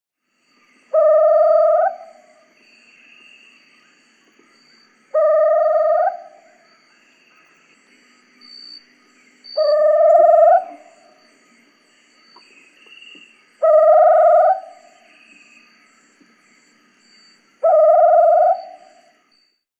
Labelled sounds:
Large Frogmouth (Batrachostomus auritus)
- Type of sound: song
- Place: Lower Kinabatangan River, Sabah, Borneo, Malaysia
- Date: 2017-02-11 19:30